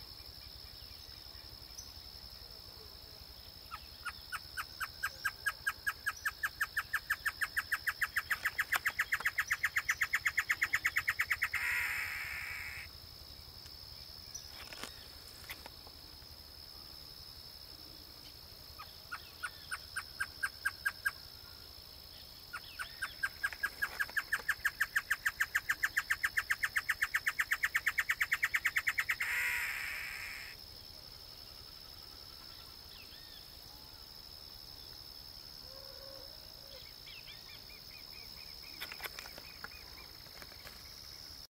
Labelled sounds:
Great Antshrike (Taraba major)